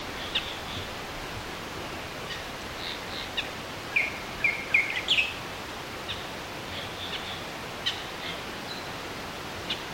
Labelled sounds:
Colombian Mountain Grackle (Macroagelaius subalaris)
- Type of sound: call
- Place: Soatá, Alto Onzaga, Santander, Colombia
- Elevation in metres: 2500
- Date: 2005-10-02 12:22